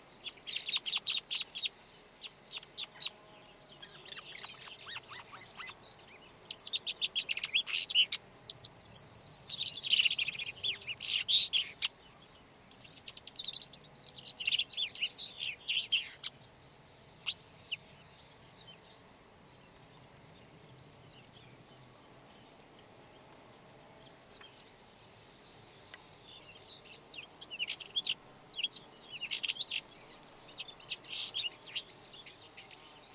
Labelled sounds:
Red-backed Shrike (Lanius collurio)